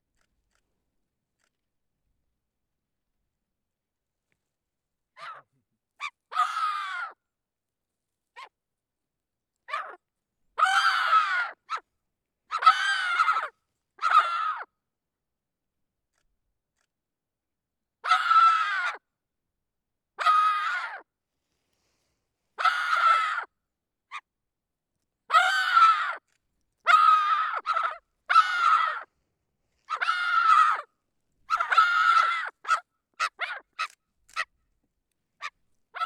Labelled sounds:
Brown Skua (Stercorarius antarcticus)
- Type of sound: alarm call, call
- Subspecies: lonnbergi
- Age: adult
- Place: Mayes island, France
- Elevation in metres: 20
- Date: 2022-11-20 10:00
- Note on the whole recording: 2 adults with 2 chicks during a nest check. Adults are making alarm calls